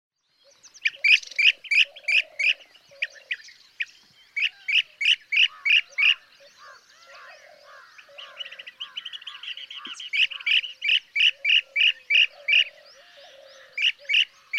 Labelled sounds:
Blue-tailed Bee-eater (Merops philippinus)